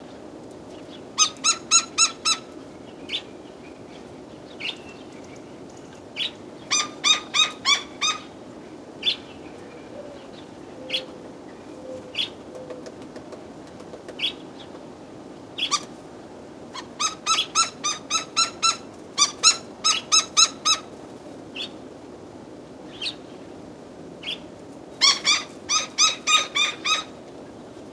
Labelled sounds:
Gila Woodpecker (Melanerpes uropygialis)
- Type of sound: call
- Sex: male
- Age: adult
- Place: Finisterra, Pima County, Arizona, United States
- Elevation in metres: 950
- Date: 2024-01-06 08:00
- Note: Trimmed and normalized. One of a pair, calling from a mature mesquite while foraging